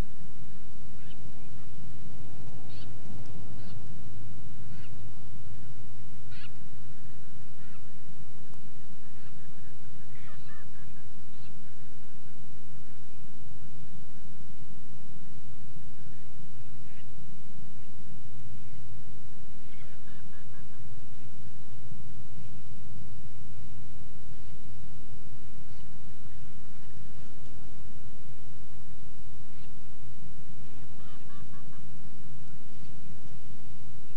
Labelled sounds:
Common Snipe (Gallinago gallinago)